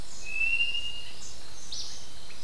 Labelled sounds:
Striped Cuckoo (Tapera naevia)
- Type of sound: call, dawn song
- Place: Parque Regional Barbas-Bremen, Filandia, Quindio. Sector Bremen-La Popa, Colombia
- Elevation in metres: 1800
- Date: 2007-11-12 07:40
- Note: Ref: OHM006A 0334. Forest edge. Low Montane Forest. 20m distace to Mic. Natural Vocalization